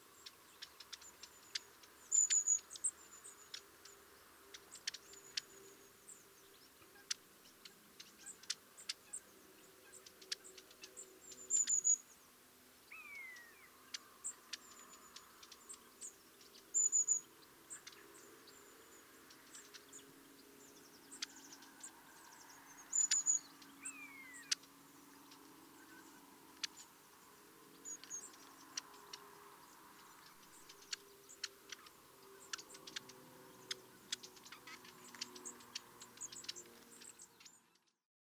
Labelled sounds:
Long-tailed Tit (Aegithalos caudatus)
- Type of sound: call